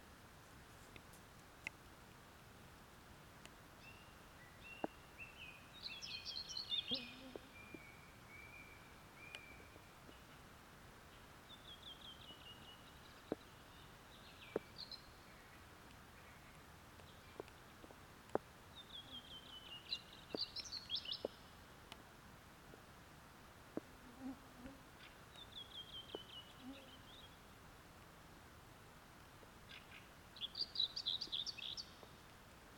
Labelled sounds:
Common Whitethroat (Curruca communis)
- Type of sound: song